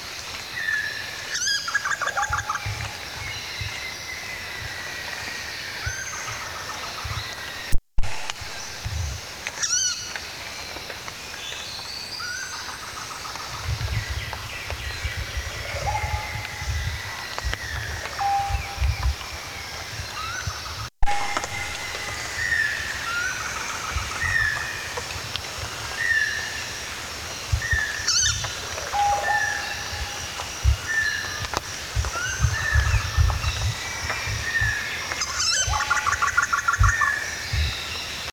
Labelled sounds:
Rufous-headed Woodpecker (Celeus spectabilis)